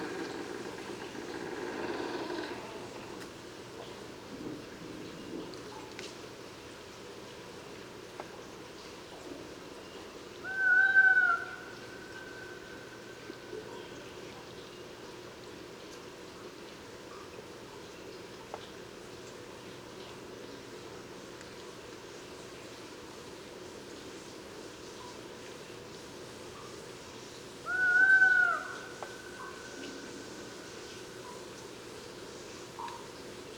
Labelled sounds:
Brown Wood Owl (Strix leptogrammica)
- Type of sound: song